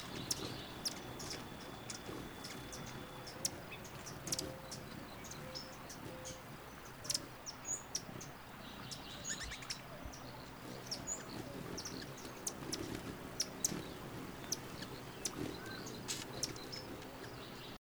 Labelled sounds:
Rivoli's Hummingbird (Eugenes fulgens)
- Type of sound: call